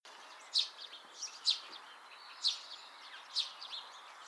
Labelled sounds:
House Sparrow (Passer domesticus)
- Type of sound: call
- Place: Gedser, Danmarksgade, Denmark
- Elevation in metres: 8
- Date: 2017-04-26 06:21
- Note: Filtering option 'high pass' used in Audacity